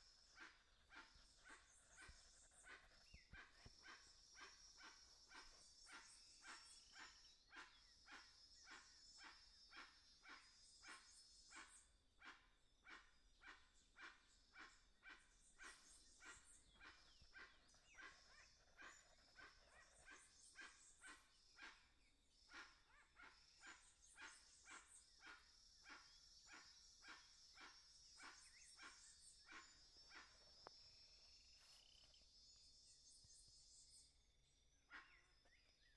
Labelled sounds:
Dusky-legged Guan (Penelope obscura)